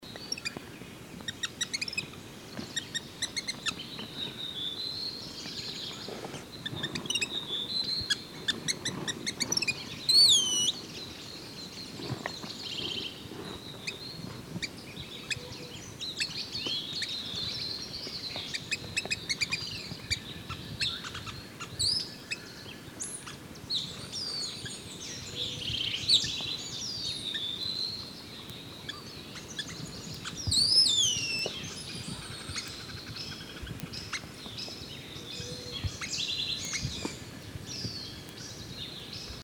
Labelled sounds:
One-colored Becard (Pachyramphus homochrous)
- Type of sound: call
- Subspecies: homochrous
- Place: Loja: Tambo Negro 10 km E Macará, Ecuador
- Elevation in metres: 650
- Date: 1991-02-04 08:40